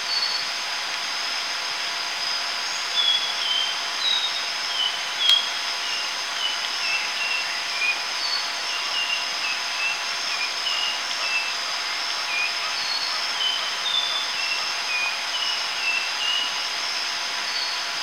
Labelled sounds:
Northern Nightingale-Wren (Microcerculus philomela)
- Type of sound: song